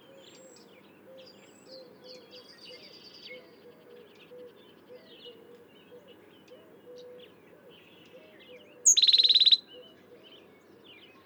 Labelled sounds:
Oak Titmouse (Baeolophus inornatus)
- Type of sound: song